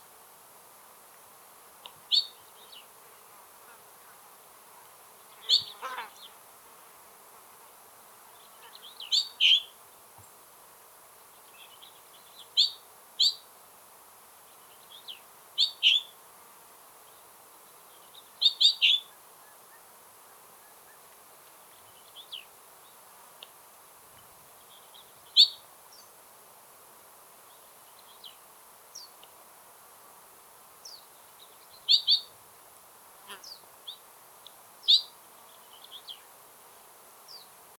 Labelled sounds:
Hooded Oriole (Icterus cucullatus)
- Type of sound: call